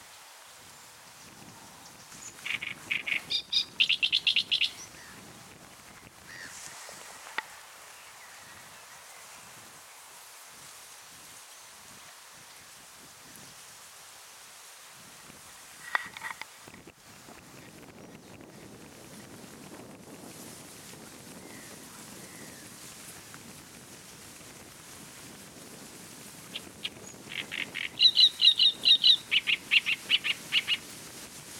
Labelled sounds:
Great Reed Warbler (Acrocephalus arundinaceus)
- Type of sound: song